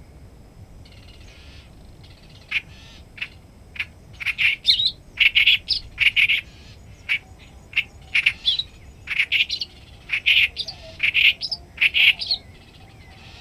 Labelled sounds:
Clamorous Reed Warbler (Acrocephalus stentoreus)
- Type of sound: call